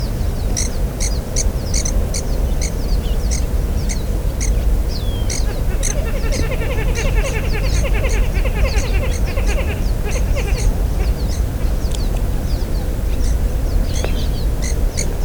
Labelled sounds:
Pied-billed Grebe (Podilymbus podiceps)
- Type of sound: call
- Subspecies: podiceps
- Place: Mx, Distrito Federal, Xochimilco, Mexico
- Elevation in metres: 2200
- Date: 2020-10-03 07:30